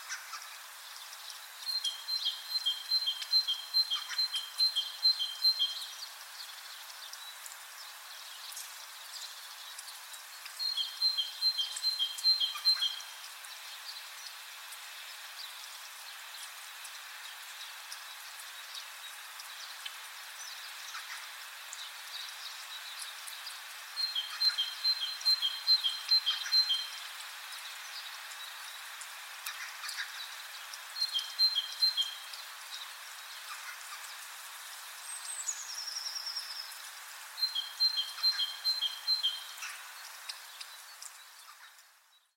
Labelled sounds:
Great Tit (Parus major)
- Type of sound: song